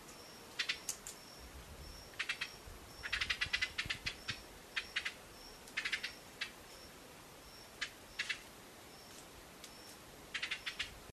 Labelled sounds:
Bar-winged Wood Wren (Henicorhina leucoptera)
- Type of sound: alarm call